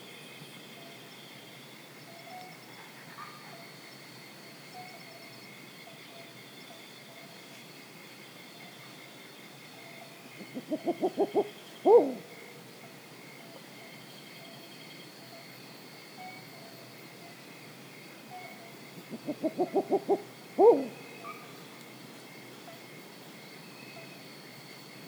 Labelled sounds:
Black-banded Owl (Strix huhula)
- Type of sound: song